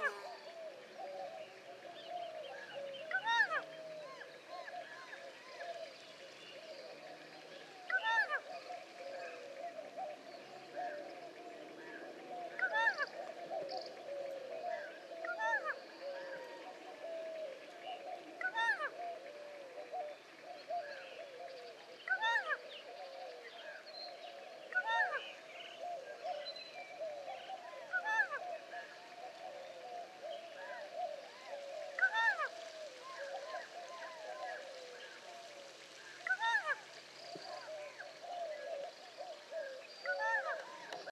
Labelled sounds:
Sinaloa Crow (Corvus sinaloae)
- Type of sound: call